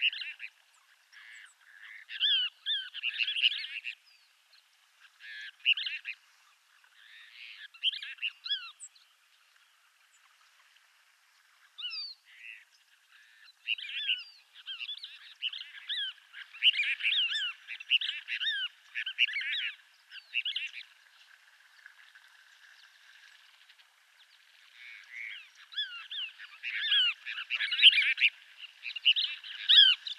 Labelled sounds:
Cassin's Kingbird (Tyrannus vociferans)